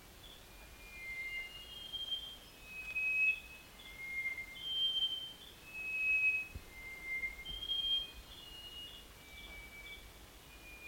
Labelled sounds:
Chestnut-breasted Wren (Cyphorhinus thoracicus)
- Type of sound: song